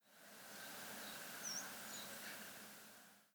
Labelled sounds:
Coal Tit (Periparus ater)
- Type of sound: call
- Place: Tychy Hetmańska (near Tychy), Tychy, śląskie, Poland
- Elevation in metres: 260
- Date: 2019-11-17 06:50
- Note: Recorded in the city, high pass filter 4000 Hz 6 dB, ZOOM H1n